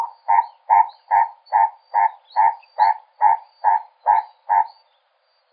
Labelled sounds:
Livingstone's Turaco (Tauraco livingstonii)
- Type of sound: call
- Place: uMhlathuze Municipality (near Richards Bay), (South) Uthungulu DC, KwaZulu-Natal, South Africa
- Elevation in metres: 40
- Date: 2018-11-10 06:00